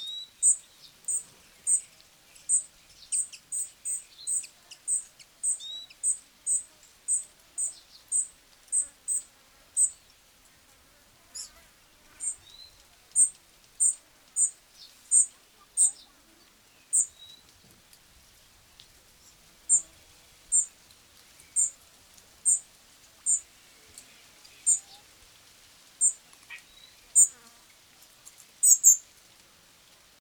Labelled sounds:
Swamp Flycatcher (Muscicapa aquatica)
- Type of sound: begging call